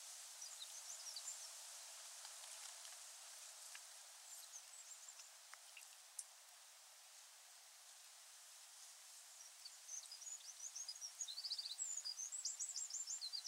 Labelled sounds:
Eurasian Wren (Troglodytes troglodytes)